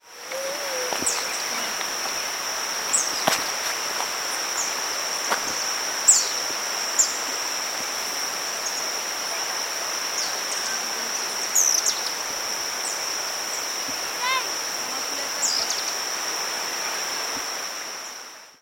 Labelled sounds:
Band-rumped Swift (Chaetura spinicaudus)
- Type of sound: flight call
- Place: Régina, Savane-Roche Virginie, French Guiana
- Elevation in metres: 20
- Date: 2019-08-15 13:30